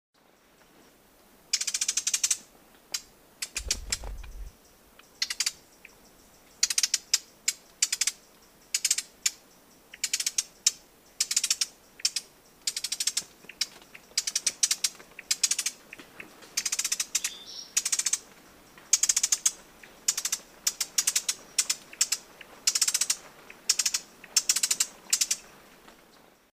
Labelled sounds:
Grey-breasted Wood Wren (Henicorhina leucophrys)
- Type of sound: scold
- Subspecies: hilaris
- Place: Esmeraldas: San Vicente Alto, Cordillera de Lachas, Cotacachi-Cayapas Ecological Reserve, Ecuador
- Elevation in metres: 1750